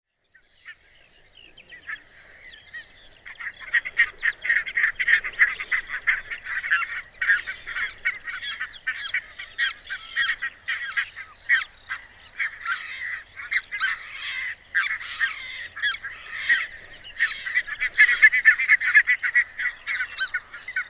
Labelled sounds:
Red-breasted Goose (Branta ruficollis)
- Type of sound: call
- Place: Uithuizermeeden, Eemsmond, Groningen, Netherlands
- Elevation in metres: 0
- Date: 2017-05-02 12:00